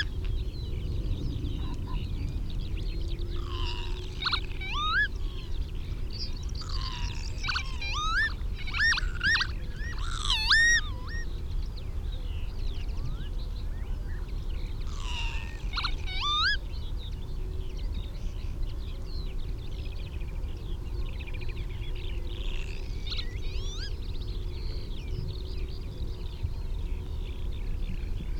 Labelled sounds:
Northern Lapwing (Vanellus vanellus)
- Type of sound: song